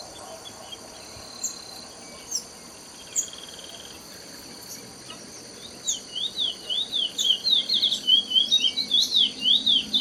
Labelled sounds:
Chestnut-bellied Seed Finch (Sporophila angolensis)
- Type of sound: song